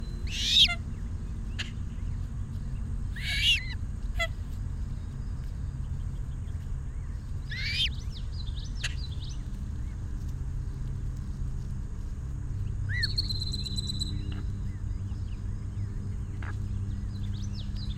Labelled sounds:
American Coot (Fulica americana)
- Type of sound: begging call, call
- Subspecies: americana
- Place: Mx, Distrito Federal, Xochimilco, Mexico
- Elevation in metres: 2200
- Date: 2018-07-01 10:00
- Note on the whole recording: wildtronics mono amplified Tascam DR05 three youngs and two adults. the trompet song is from an adult, the rest are youngs